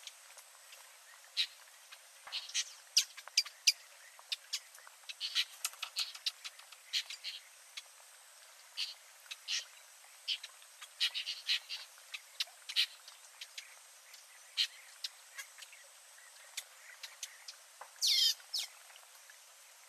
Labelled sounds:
Black-headed Weaver (Ploceus melanocephalus)